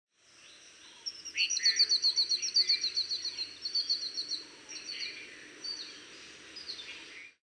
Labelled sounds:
Yellow-billed Babbler (Argya affinis)
- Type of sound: call
- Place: Kitulgala village area, Sri Lanka
- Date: 2016-03-23 6:00